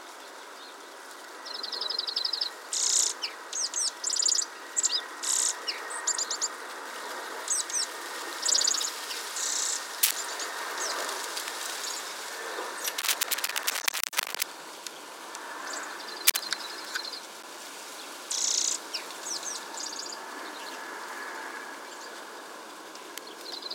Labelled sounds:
Dark-eyed Junco (Junco hyemalis)
- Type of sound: song